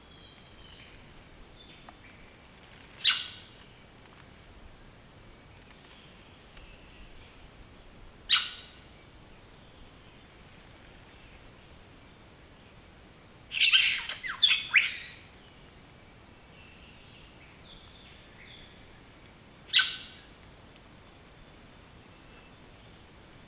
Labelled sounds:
Tooth-billed Bowerbird (Scenopoeetes dentirostris)
- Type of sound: song